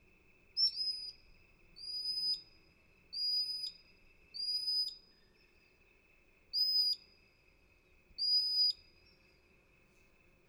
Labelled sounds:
Common Sandpiper (Actitis hypoleucos)
- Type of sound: alarm call
- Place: Stöcke, Umeå, Västerbottens län, Sweden
- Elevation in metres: 40
- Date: 2018-07-15 07:00